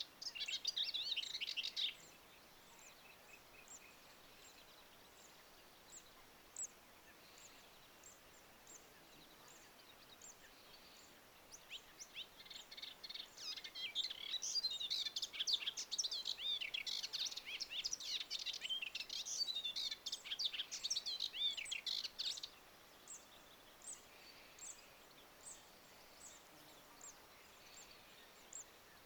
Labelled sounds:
Melodious Warbler (Hippolais polyglotta)
- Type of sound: song